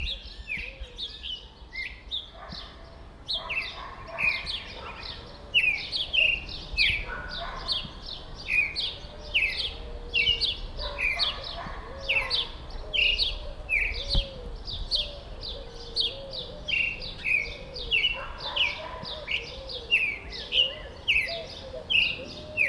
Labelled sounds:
Creamy-bellied Thrush (Turdus amaurochalinus)
- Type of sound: song
- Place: Rosario, Santa Fe, Argentina
- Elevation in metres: 30
- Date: 2021-09-19 07:00
- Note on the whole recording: Zona urbana. De fondo ladridos de perros